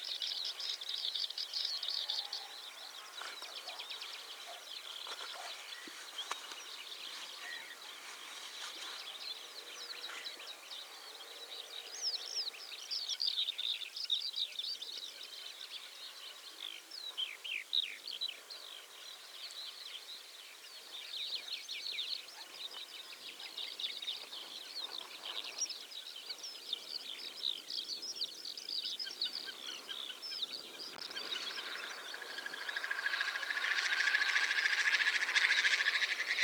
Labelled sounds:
Swinhoe's Snipe (Gallinago megala)